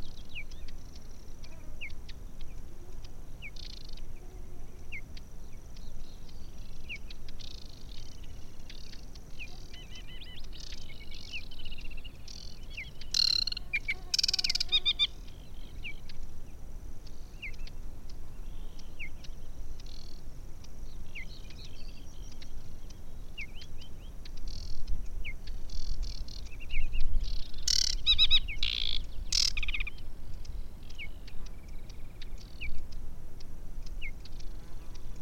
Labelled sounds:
Aquatic Warbler (Acrocephalus paludicola)
- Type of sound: song